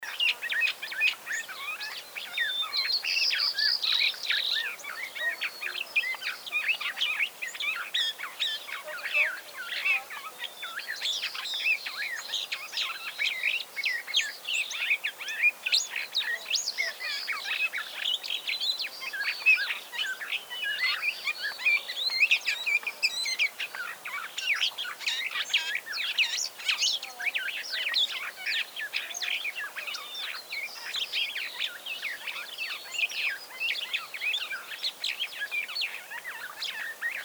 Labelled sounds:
Bendire's Thrasher (Toxostoma bendirei)
- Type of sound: song
- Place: Santa Cruz Flats, Eloy, Pinal County, Arizona, United States
- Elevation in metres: 480
- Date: 2018-01-13 11:06
- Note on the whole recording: Same bird as XC409662, XC409664, XC409667